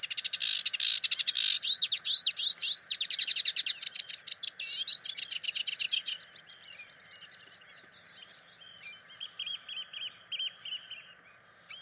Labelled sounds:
Sedge Warbler (Acrocephalus schoenobaenus)
- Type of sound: song
- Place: TISNES, TROMSOE, Norway
- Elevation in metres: 5
- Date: 2013-06-09 06:00
- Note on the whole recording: Telinga PIP Stereo Zoom H4n